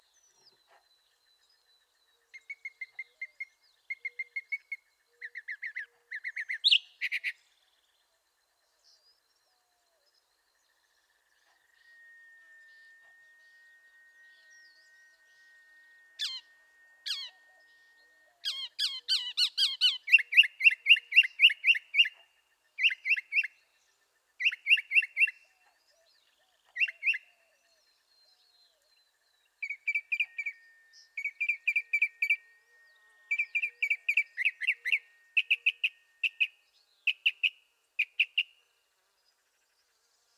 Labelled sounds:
Northern Mockingbird (Mimus polyglottos)
- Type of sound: imitation, song, mimicry/imitation
- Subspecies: polyglottos
- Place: Guadalupe Hidalgo, Soledad Etla, Oaxaca, Mexico
- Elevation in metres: 1600
- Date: 2022-05-24 09:08